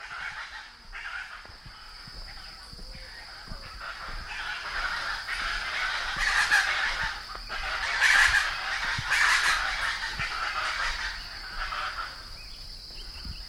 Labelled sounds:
Chaco Chachalaca (Ortalis canicollis)
- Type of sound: song
- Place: Pilcomayo, Formosa, Argentina
- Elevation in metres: 80
- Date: 2018-04-18 08:00